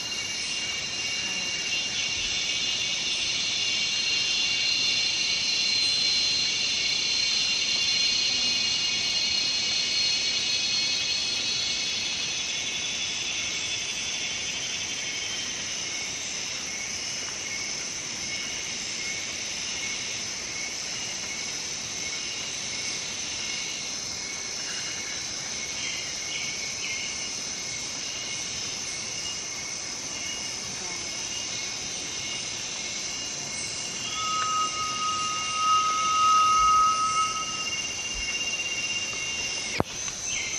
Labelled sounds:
Brazilian Tinamou (Crypturellus strigulosus)
- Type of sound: song